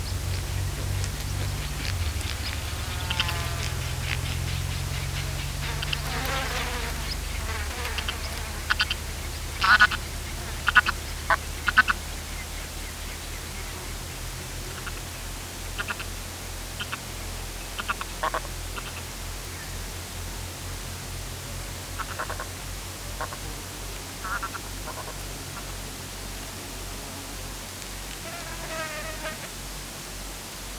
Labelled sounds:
Pink-footed Goose (Anser brachyrhynchus)
- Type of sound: flight call
- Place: Eastern Region, Iceland
- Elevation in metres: 440
- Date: 2018-08-02 09:00